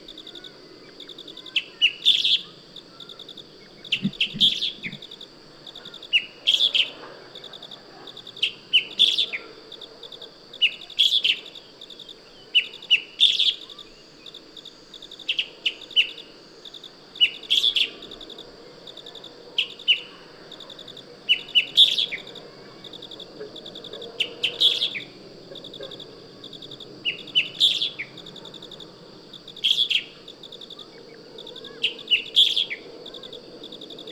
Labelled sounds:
Malagasy Bulbul (Hypsipetes madagascariensis)
- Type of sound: song